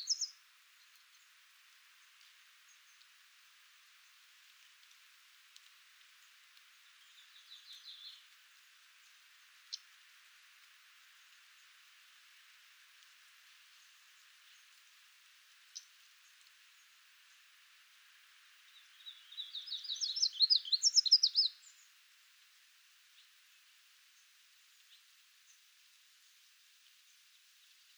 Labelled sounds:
Red-faced Warbler (Cardellina rubrifrons)